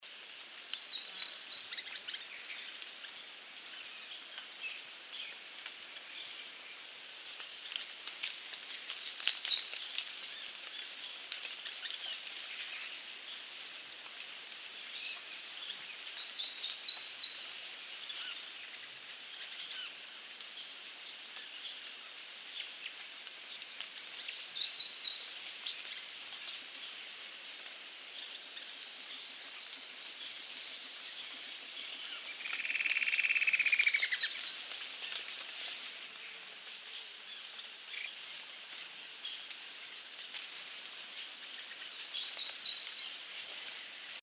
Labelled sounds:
Golden-crowned Warbler (Basileuterus culicivorus)
- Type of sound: song
- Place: Reserva Biológica de Pedra Talhada, Quebrangulo, Alagoas, Brazil
- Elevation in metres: 600
- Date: 2014-07-18 6:11